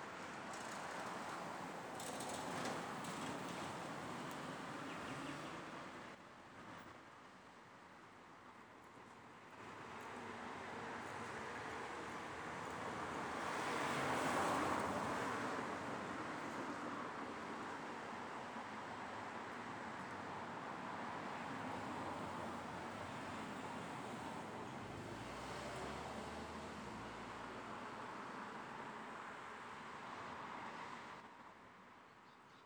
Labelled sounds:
Common Myna (Acridotheres tristis)
- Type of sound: song